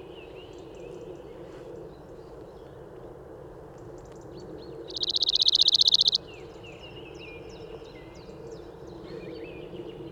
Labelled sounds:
Cirl Bunting (Emberiza cirlus)